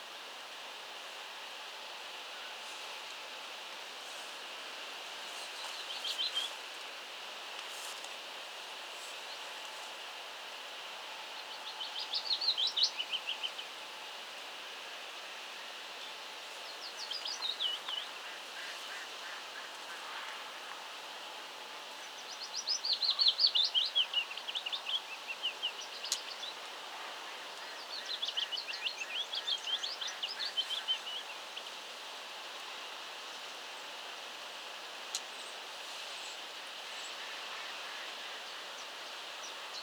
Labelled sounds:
Willow Warbler (Phylloscopus trochilus)
- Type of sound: song